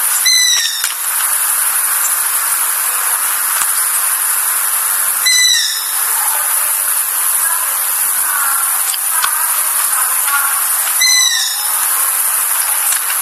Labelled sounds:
Long-eared Owl (Asio otus)
- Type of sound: begging call